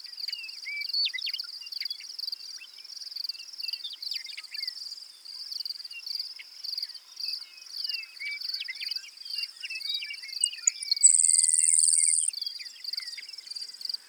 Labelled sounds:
Grasshopper Sparrow (Ammodramus savannarum)
- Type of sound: song